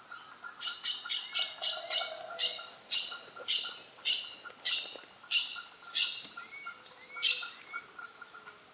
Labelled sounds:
Blue-headed Parrot (Pionus menstruus)
- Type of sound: flight call
- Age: adult
- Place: Porto Franco, Maranhão Ecopousada Brasil, Brazil
- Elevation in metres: 280
- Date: 2022-12-07 6:02
- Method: in the hand